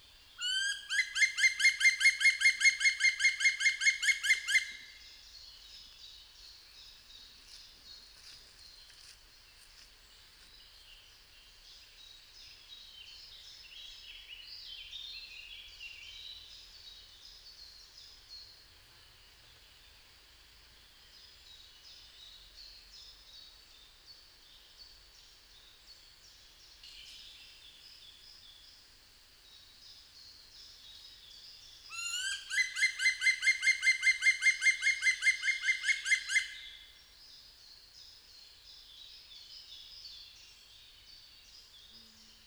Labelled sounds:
Black Woodpecker (Dryocopus martius)
- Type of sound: song